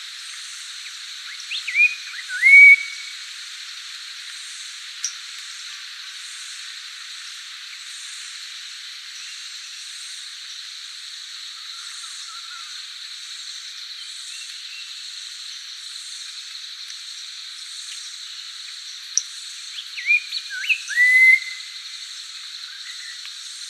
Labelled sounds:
Tanzanian Illadopsis (Illadopsis distans)